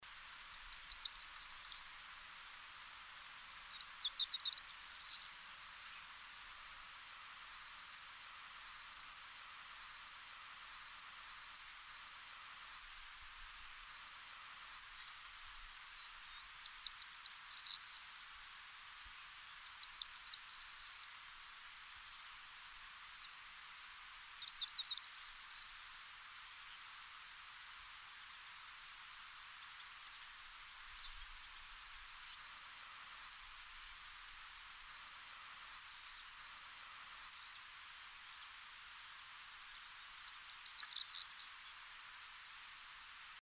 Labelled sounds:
Corn Bunting (Emberiza calandra)
- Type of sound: song
- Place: Vale Gonçalinho, Castro Verde, Beja, Portugal
- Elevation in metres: 190
- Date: 2016-12-26 11:00